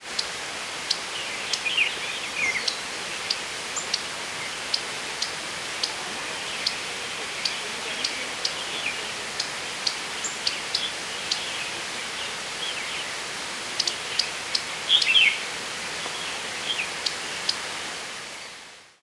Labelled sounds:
Mauritius Fody (Foudia rubra)
- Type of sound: call, female?
- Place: Black River Gorges National Park, Savanne, Mauritius
- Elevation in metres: 650
- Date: 2014-11-14 10:30